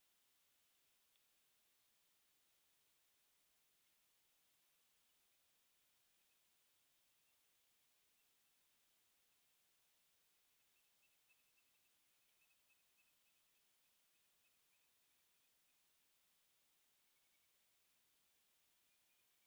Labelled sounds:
Savannah Sparrow (Passerculus sandwichensis)
- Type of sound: call
- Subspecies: atratus
- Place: Topolobampo, Ahome, Sinaloa, Mexico
- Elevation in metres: 40
- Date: 2020-03-24 08:00